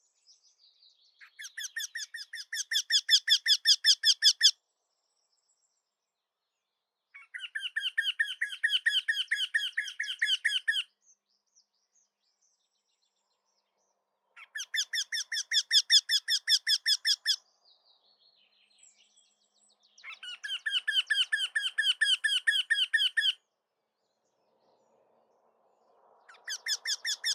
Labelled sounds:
Eurasian Wryneck (Jynx torquilla)